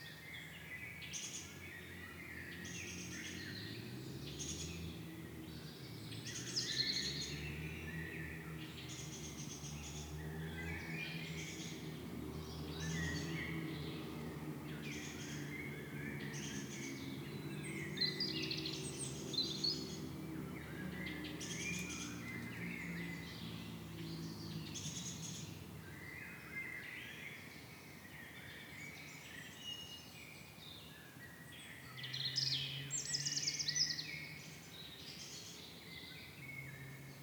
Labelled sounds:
European Robin (Erithacus rubecula)
- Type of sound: song